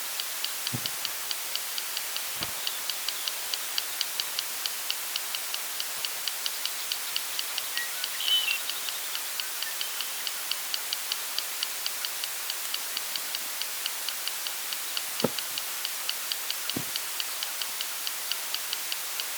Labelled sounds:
Yellow Rail (Coturnicops noveboracensis)
- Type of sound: call
- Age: adult
- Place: State Line, California side, Goose lake, Modoc Co., United States
- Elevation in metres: 1400
- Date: 2020-06-23 17:00
- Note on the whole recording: ATR 6550 mic Tascam Dr-05 Audacity